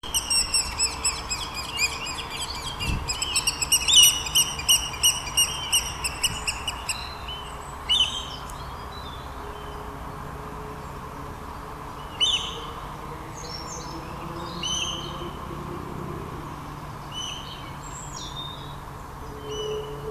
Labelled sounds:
Eurasian Oystercatcher (Haematopus ostralegus)
- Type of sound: alarm call, call
- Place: Noordwijkerhout, Noordwijkerhout, Zuid-Holland, Netherlands
- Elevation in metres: 0
- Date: 2018-05-27 14:00